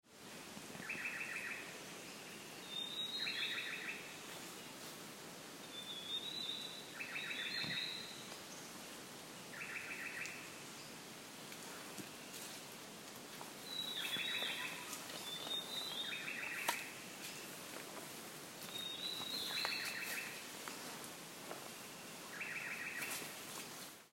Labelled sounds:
Bocage's Bushshrike (Chlorophoneus bocagei)
- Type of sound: call
- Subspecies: jacksoni
- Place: Northern return loop, Yala trail, Shinyalu, Kakamega County, Kenya
- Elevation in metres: 1600
- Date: 2019-11-26 11:30